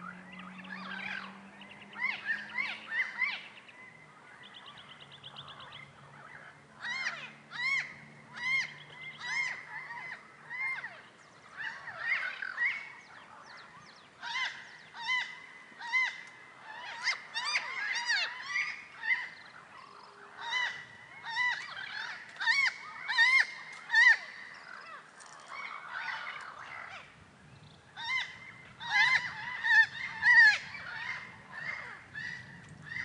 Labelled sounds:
Cuban Crow (Corvus nasicus)
- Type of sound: call